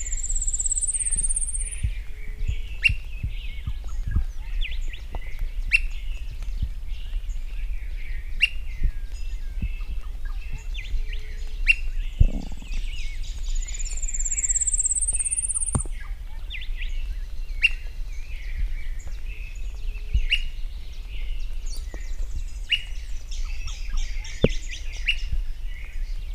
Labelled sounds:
Brown-crested Flycatcher (Myiarchus tyrannulus)
- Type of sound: call